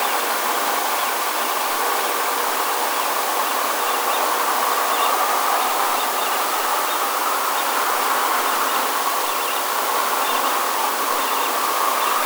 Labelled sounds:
Great Crested Grebe (Podiceps cristatus)
- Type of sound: call
- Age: juvenile
- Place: Colombier-Fontaine, Doubs, Franche-Comté, France
- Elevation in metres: 300
- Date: 2015-06-30 22:02
- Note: Une famille avec trois jeunes. Surpris par ma présence, les jeunes crient et plonges sans arret et m'oblige à m'éloigner. A family with three young. Surprised by my presence, young scream and dive without stop and